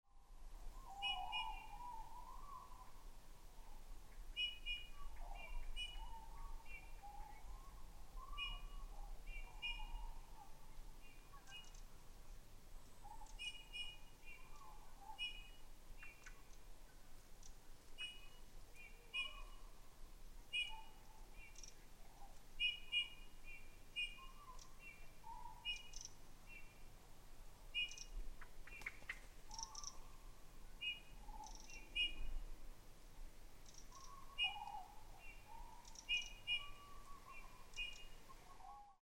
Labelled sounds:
Eurasian Bullfinch (Pyrrhula pyrrhula)
- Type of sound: call
- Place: Akcja Siemianowka Bird Ringing Station (near Siemianowka), Podlaskie Voivodeship, Poland
- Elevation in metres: 150
- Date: 2020-10-20 06:00